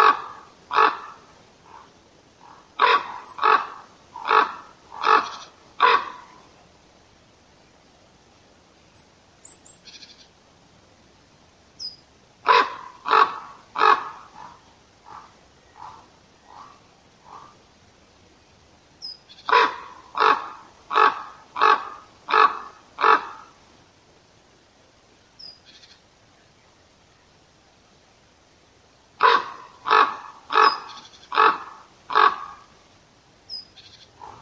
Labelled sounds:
Northern Raven (Corvus corax)
- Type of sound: call